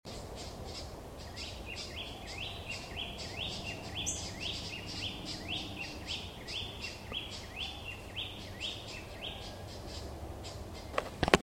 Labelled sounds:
Macleay's Honeyeater (Xanthotis macleayanus)
- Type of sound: call
- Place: Cassowary House, Kuranda, Queensland, Australia
- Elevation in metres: 360
- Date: 2013-07-24 08:00